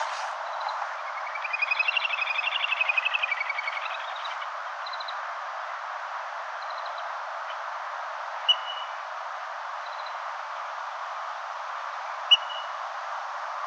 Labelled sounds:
Little Grebe (Tachybaptus ruficollis)
- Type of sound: call, song
- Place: Muiden, Gooise Meren, Noord-Holland, Netherlands
- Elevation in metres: 0
- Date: 2020-07-15 19:30